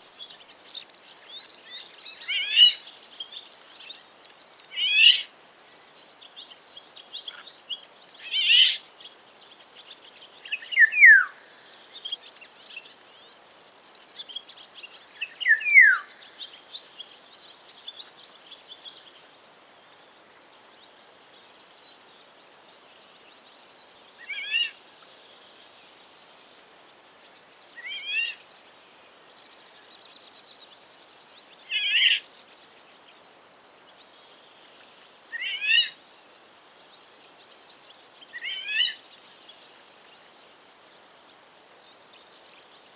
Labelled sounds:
Eurasian Golden Oriole (Oriolus oriolus)